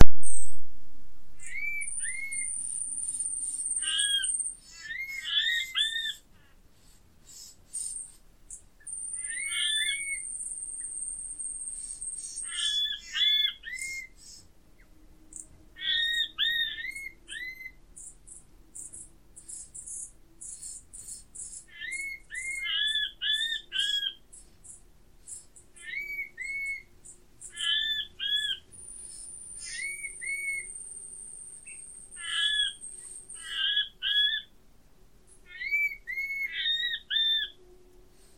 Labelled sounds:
Helmeted Manakin (Antilophia galeata)
- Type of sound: song
- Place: Mundo Novo, State of Mato Grosso do Sul, Paraguay
- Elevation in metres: 220
- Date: 2020-03-12 13:10